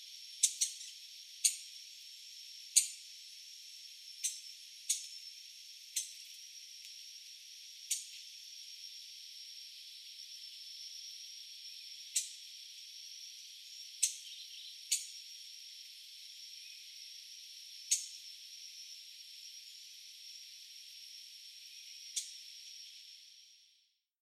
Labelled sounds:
Smoky-brown Woodpecker (Leuconotopicus fumigatus)
- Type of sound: call
- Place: Un Poco del Choco, Pichincha, Ecuador
- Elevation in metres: 900
- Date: 2015-02-26 16:00